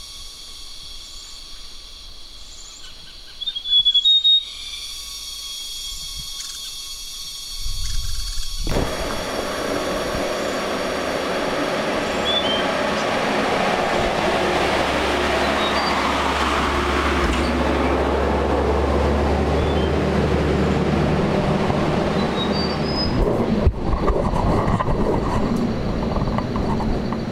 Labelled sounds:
Mountain Tailorbird (Phyllergates cucullatus)
- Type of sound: call